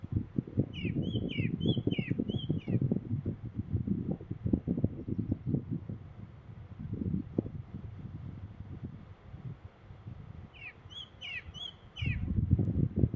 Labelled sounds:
Kessler's Thrush (Turdus kessleri)
- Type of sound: song
- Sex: male
- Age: adult
- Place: Yushu, Qinghai, China
- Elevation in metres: 4100
- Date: 2023-06-24 15:25